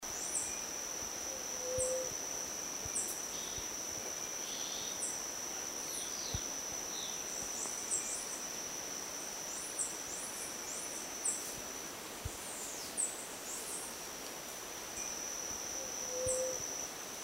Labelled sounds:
White-tipped Dove (Leptotila verreauxi)
- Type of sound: call
- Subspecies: verreauxi
- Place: Torti, San Francisco Nature Reserve, Panama
- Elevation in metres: 200
- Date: 2009-01-17